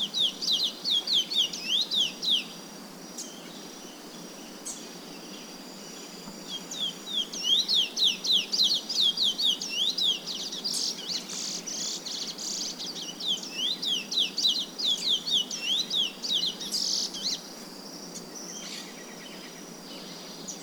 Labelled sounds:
Chestnut-bellied Seed Finch (Sporophila angolensis)
- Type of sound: song